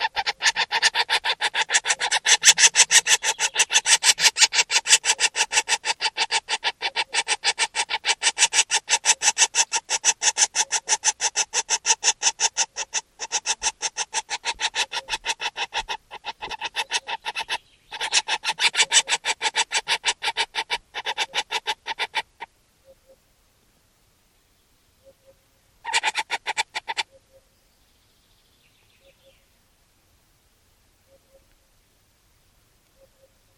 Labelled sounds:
Middle Spotted Woodpecker (Dendrocoptes medius)
- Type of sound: begging call